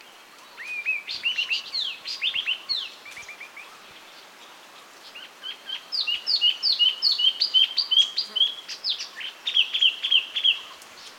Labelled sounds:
Spot-throated Babbler (Pellorneum albiventre)
- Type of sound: song
- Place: Above Khellong, India
- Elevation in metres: 900
- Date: 2017-03-05 09:00